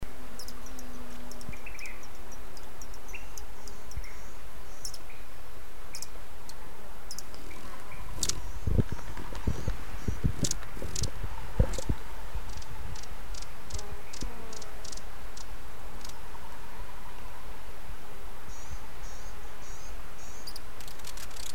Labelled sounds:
Xantus's Hummingbird (Basilinna xantusii)
- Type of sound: call, song
- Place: El Salto, near Todos Santos, Baja Sur, Mexico
- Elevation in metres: 400
- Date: 2007-03-15 8:15
- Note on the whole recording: GPS 23° 32.677’ 110° 05.798